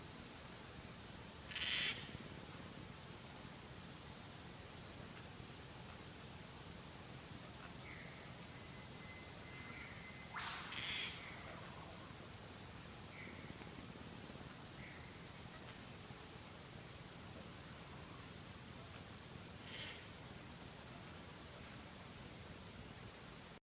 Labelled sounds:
Gang-gang Cockatoo (Callocephalon fimbriatum)
- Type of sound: call